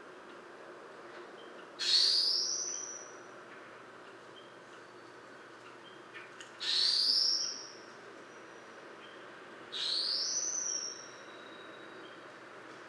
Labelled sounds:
Taiwan Whistling Thrush (Myophonus insularis)
- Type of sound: call